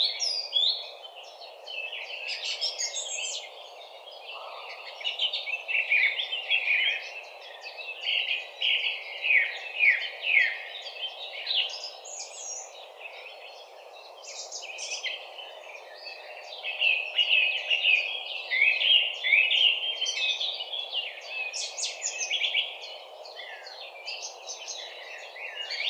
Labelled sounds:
Song Thrush (Turdus philomelos)
- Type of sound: song